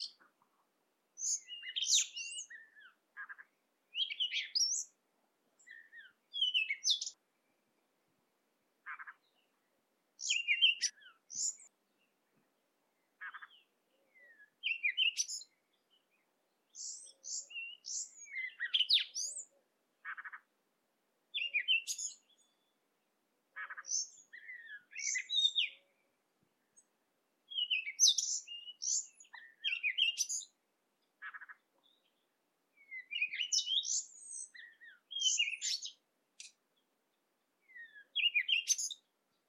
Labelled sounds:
Cape Robin-Chat (Cossypha caffra)
- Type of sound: alarm call, song
- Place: Klerksdorp, Southern DC, North West, South Africa
- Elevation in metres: 1400
- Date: 2018-05-26 06:30